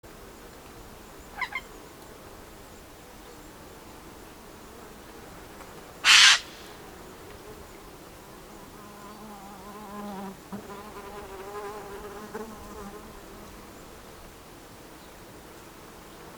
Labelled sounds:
Eurasian Jay (Garrulus glandarius)
- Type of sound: call
- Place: Vorotynsky District, Nizhny Novgorod Oblast, Russian Federation
- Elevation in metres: 70
- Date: 2019-08-21 07:00